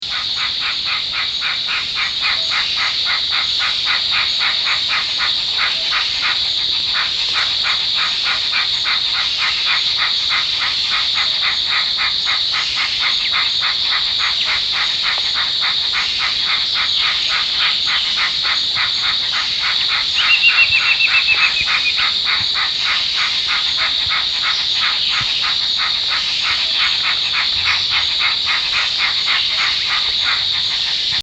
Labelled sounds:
Red-bearded Bee-eater (Nyctyornis amictus)
- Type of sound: song
- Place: Danum Valley Field Centre, Danum Valley, Sabah, Borneo, Malaysia